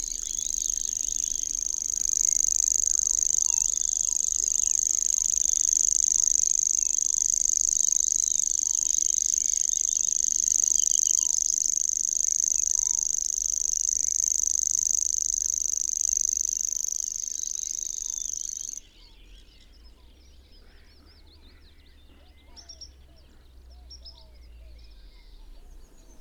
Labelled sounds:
Common Grasshopper Warbler (Locustella naevia)
- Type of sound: song
- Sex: male
- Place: Dervaig, Argyll and Bute, Scotland, United Kingdom
- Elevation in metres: 0
- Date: 2011-05-02 06:41